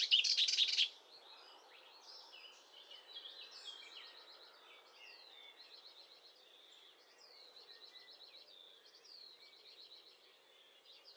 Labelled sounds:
Melodious Warbler (Hippolais polyglotta)
- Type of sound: song